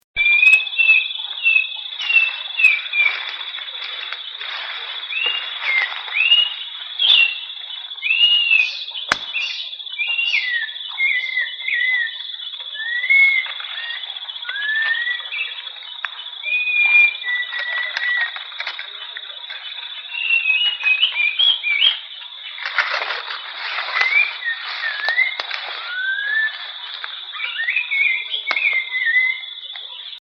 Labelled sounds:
Grey-winged Robin-Chat (Cossypha polioptera)
- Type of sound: song
- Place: Kihingami Wetland Sanctuary, Kibale Forest, Uganda
- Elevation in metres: 1447
- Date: 2010-08-07 08:25
- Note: Bird singing from branch (in forest) near forest edge